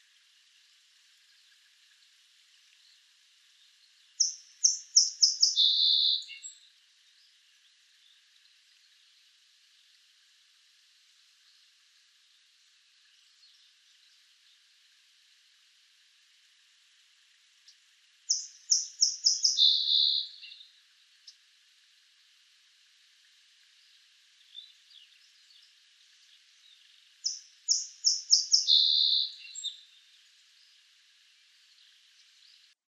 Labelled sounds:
Song Sparrow (Melospiza melodia)
- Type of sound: song